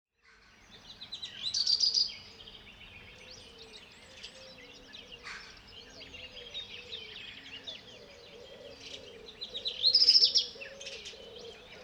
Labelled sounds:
Black Redstart (Phoenicurus ochruros)
- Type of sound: song
- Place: Cordes-sur-Ciel, Tarn, Occitanie, France
- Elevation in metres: 280
- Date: 2022-05-25 07:15